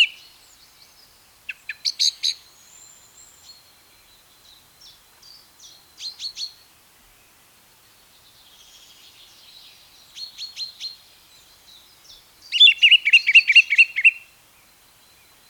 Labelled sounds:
Song Thrush (Turdus philomelos)
- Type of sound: song